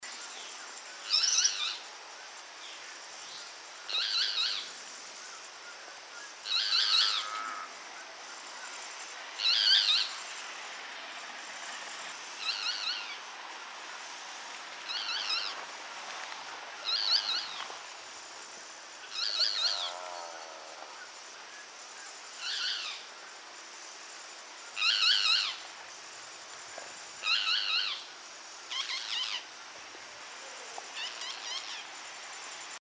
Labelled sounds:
Boat-billed Flycatcher (Megarynchus pitangua)
- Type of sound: call
- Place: Igarapé Santa Rosa, Santa Rosa do Purus, Acre, Brazil
- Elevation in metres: 200
- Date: 2008-08-07 17:32
- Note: DCB 630-7c